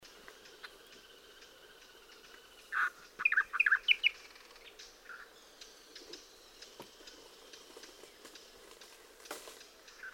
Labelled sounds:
Cape Verde Warbler (Acrocephalus brevipennis)
- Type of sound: song
- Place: Assomada, Santa Catarina, Cape Verde
- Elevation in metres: 550
- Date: 2005-01-16 09:00